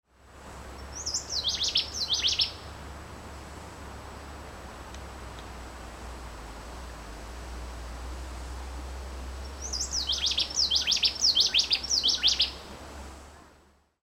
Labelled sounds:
Cabanis's Wren (Cantorchilus modestus)
- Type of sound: duet, song
- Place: Cabot House, Reserva Biológica Monte Uyuca, Honduras
- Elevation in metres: 1600
- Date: 2014-07-02 09:00